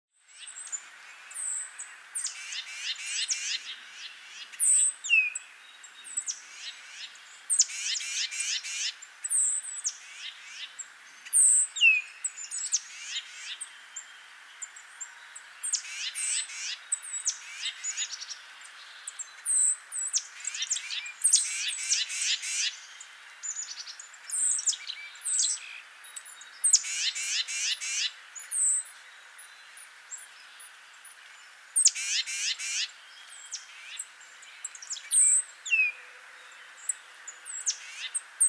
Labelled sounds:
Tufted Titmouse (Baeolophus bicolor)
- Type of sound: call
- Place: Lower Moreland (near Bryn Athyn), Montgomery County, Pennsylvania, United States
- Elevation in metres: 60
- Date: 2016-03-13 08:00
- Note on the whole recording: 4 interacting birds, one making a high buzzy call, fluttering its wings each time it made the call